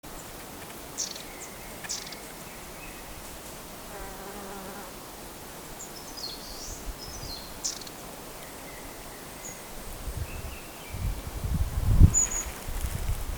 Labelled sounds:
Long-tailed Tit (Aegithalos caudatus)
- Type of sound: call
- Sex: female
- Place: Mikhaylovskiy rayon, Primorskiy kray, Russian Federation
- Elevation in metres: 260
- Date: 2015-04-29 10:00